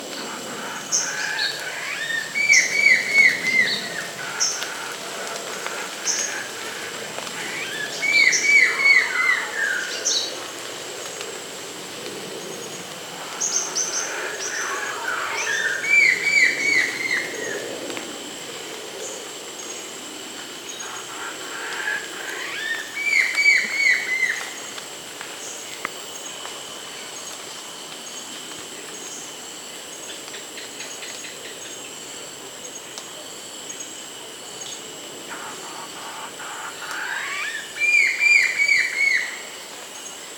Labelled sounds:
Stork-billed Kingfisher (Pelargopsis capensis)
- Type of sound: song
- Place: Ubin, Singapore
- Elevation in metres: 20
- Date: 2020-11-22 08:39
- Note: EDIT: 22 Nov, not 21, Recording is titled wrongly